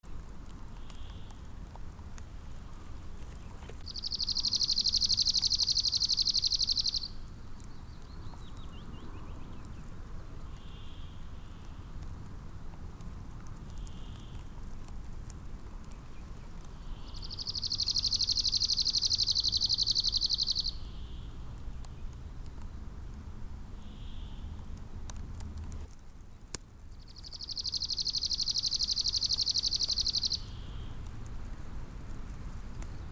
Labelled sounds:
Arctic Warbler (Phylloscopus borealis)
- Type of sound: song
- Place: Noyabrsk, Gorod Noyabr'sk, Yamalo-Nenetskiy, Russian Federation
- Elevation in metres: 100
- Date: 2018-06-11 05:30